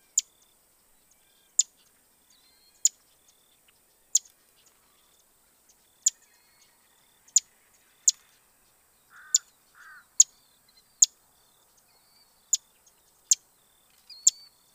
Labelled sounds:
Palm Warbler (Setophaga palmarum)
- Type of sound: call